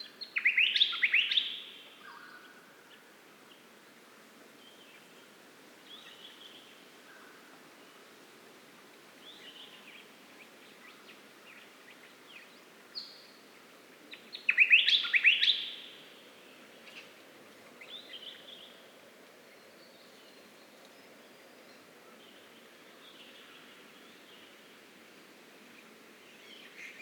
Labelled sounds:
White-plumed Honeyeater (Ptilotula penicillata)